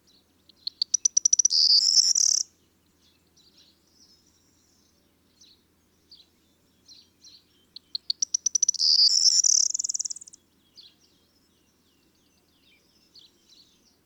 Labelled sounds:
Corn Bunting (Emberiza calandra)
- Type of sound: song